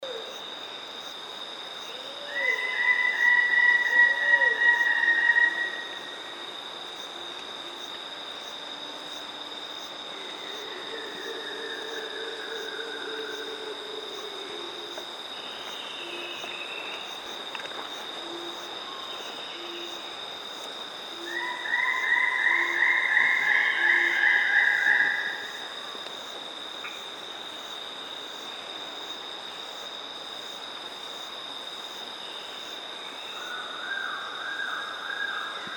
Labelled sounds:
Lesser Bird-of-paradise (Paradisaea minor)
- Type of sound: call
- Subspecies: minor
- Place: Keki Lodge area, Madang Province, Papua New Guinea
- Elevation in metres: 850
- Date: 2015-08-02 15:07